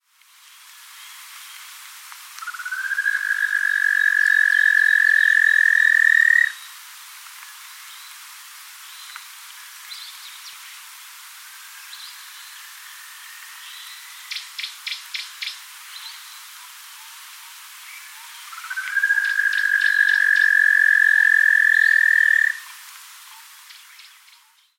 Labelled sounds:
Scaly-throated Honeyguide (Indicator variegatus)
- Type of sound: song
- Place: Hunters Lodge, Alexandria, Eastern Cape, South Africa
- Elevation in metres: 60
- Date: 2016-11-09 07:35
- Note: Bird calling from bush near a dry stream, answered by another further away. Interval between calls shortened